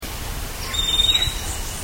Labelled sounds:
Chestnut-crowned Becard (Pachyramphus castaneus)
- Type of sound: call
- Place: Serranía Bellavista, La Paz, Bolivia
- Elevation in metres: 1250
- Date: 1997-08-30 11:43
- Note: A bird in a mixed flock. At 1350 m